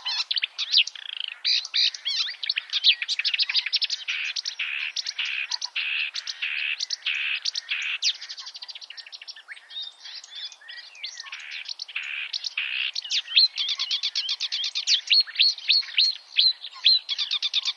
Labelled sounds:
Marsh Warbler (Acrocephalus palustris)
- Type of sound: song